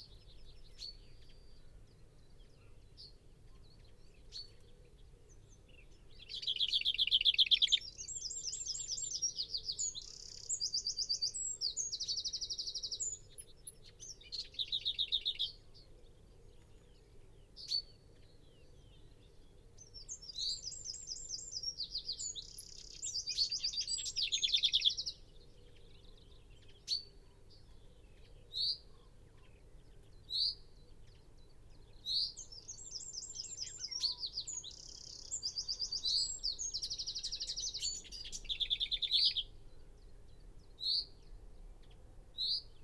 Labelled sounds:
Lesser Whitethroat (Curruca curruca)
- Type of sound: song